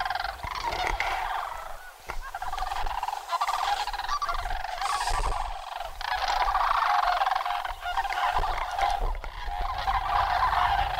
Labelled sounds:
Sandhill Crane (Antigone canadensis)
- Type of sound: call